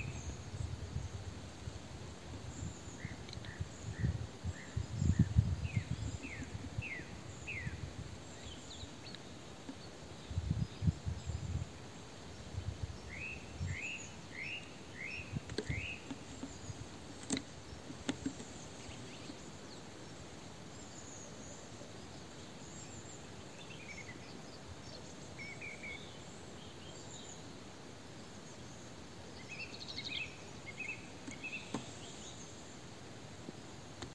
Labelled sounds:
Song Thrush (Turdus philomelos)
- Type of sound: song